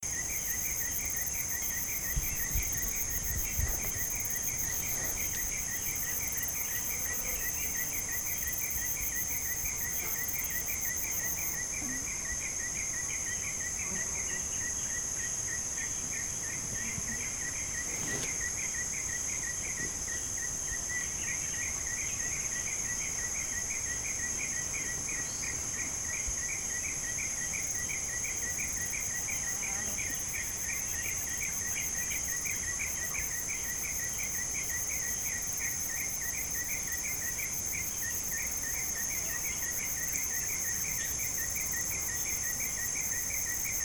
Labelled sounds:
Black-throated Apalis (Apalis jacksoni)
- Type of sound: song
- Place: Bwindi Impenetrable National Park, Kabale, Western Region, Uganda
- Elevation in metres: 2300
- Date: 2020-03-04 13:00